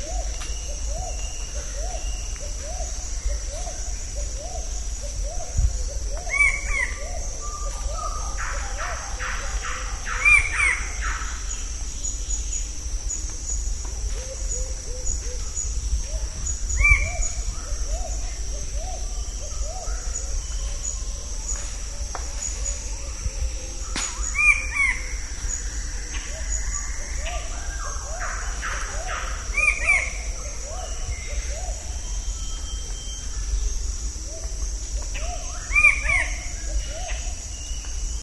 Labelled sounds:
King Bird-of-paradise (Cicinnurus regius)
- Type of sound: call